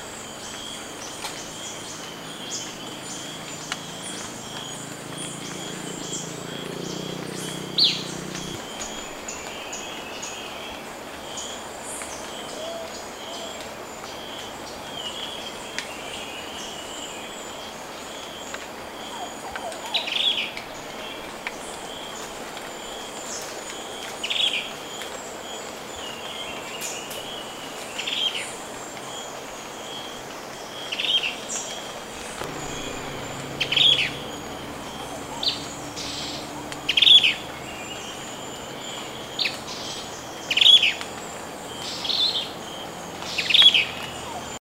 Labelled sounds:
Tawny-chested Flycatcher (Aphanotriccus capitalis)